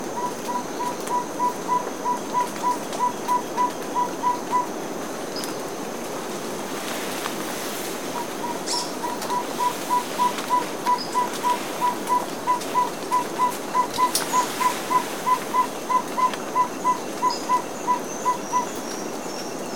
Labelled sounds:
Costa Rican Pygmy Owl (Glaucidium costaricanum)
- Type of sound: call
- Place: Fortuna, Antenna Road, Panama
- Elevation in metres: 1100
- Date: 2019-07-13 10:30